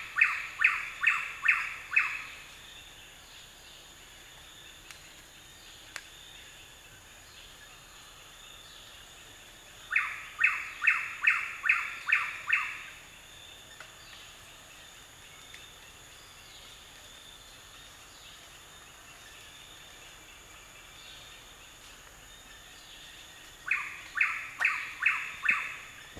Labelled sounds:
Greater Racket-tailed Drongo (Dicrurus paradiseus)
- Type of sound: call